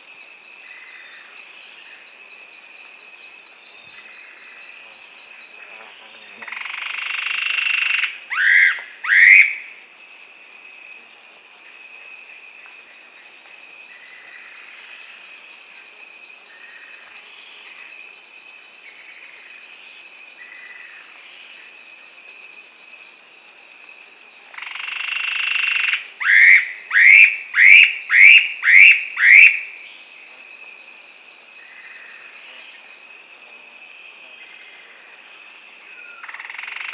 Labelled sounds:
Cryptic Treehunter (Cichlocolaptes mazarbarnetti)
- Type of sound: dawn song